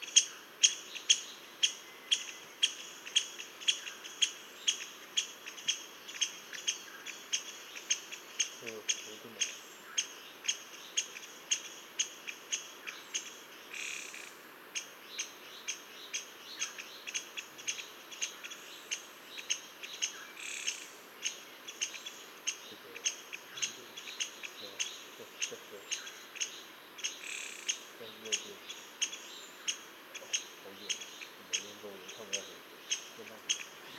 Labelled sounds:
White-eared Sibia (Heterophasia auricularis)
- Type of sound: call
- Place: Nanheng, Taiwan
- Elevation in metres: 1000
- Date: 2020-04-13 04:30